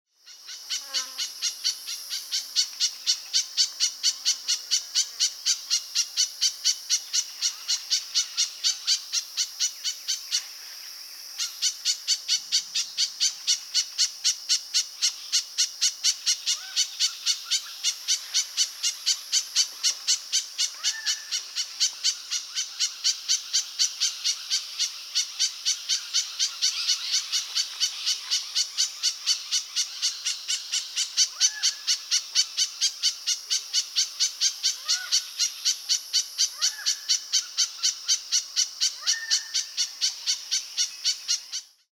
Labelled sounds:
Little Spiderhunter (Arachnothera longirostra)
- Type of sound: call
- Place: Thekkady--Bamboo Grooves, Kumily Thekkady Road, Idukki County, Kerala, India
- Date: 2017-04-12 17:30